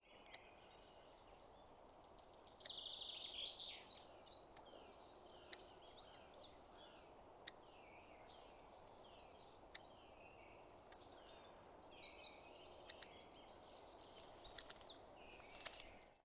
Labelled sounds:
Hawfinch (Coccothraustes coccothraustes)
- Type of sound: call
- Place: Baggböle, Umeå, Västerbottens län, Sweden
- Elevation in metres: 10
- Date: 2019-04-16 08:00